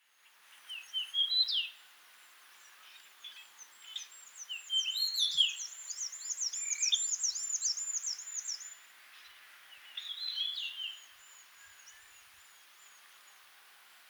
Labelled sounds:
Pied Bush Chat (Saxicola caprata)
- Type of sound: song
- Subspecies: burmanicus
- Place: Ban Somboon, Savannakhet, Laos
- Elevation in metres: 170
- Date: 2021-03-16 07:30